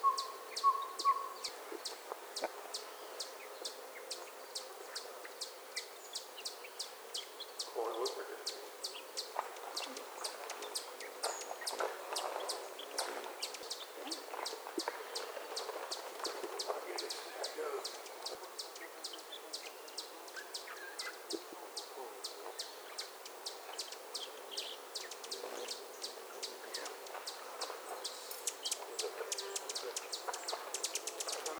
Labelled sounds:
Red Crossbill (Loxia curvirostra)